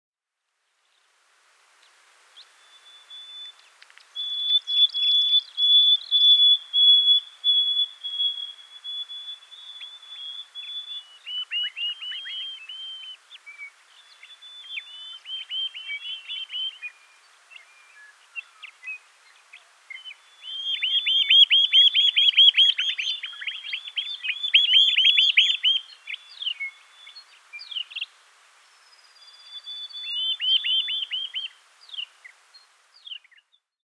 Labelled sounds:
Pied Honeyeater (Certhionyx variegatus)
- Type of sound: call, song
- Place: Stud Creek, Sturt National Park, New South Wales, Australia
- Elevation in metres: 120
- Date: 2020-08-28 08:00